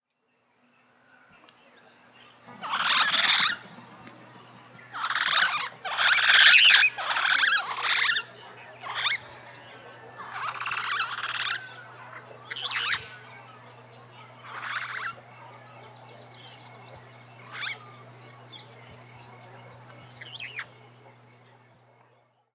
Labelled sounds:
Long-tailed Glossy Starling (Lamprotornis caudatus)
- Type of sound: call
- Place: Caio, Cacheu, Guinea-Bissau
- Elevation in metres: 0
- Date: 2020-01-16 19:06